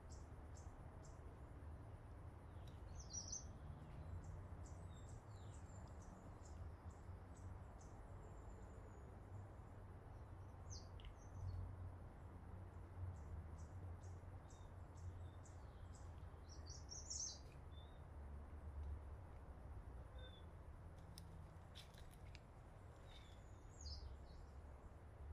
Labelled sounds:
American Redstart (Setophaga ruticilla)
- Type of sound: song
- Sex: male
- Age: adult
- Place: Jardín Botánico de Quito, Ecuador
- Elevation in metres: 2800
- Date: 2020-04-17 08:30
- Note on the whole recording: Different types of songs maybe subsongs. A bit of edition. It was recorded with a smartphone (Mp4). Noise reduction applied using audacity